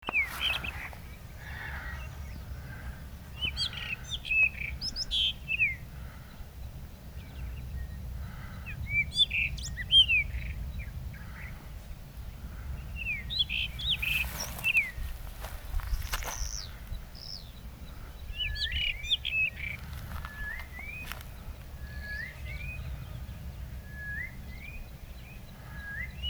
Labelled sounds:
Cape Rock Thrush (Monticola rupestris)
- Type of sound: song
- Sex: male, uncertain
- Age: adult
- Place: Mooihoek, Mnt Everest NR, Harrismith, Free State, South Africa
- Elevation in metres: 1900
- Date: 2021-11-03 08:30